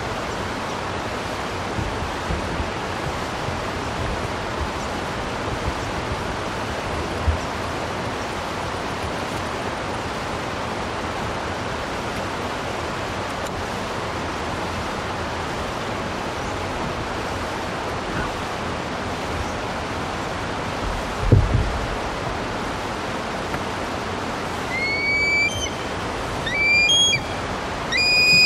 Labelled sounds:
Black-and-chestnut Eagle (Spizaetus isidori)
- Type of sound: call